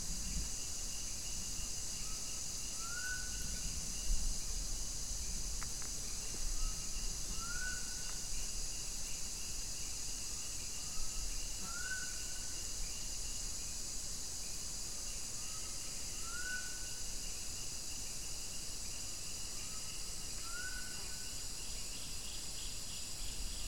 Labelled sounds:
Black Cuckoo (Cuculus clamosus)
- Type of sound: song
- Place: Lompole, Bandundu, Mai-Ndombe, Congo (Democratic Republic)
- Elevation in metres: 360
- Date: 2023-01-02
- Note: Afternoon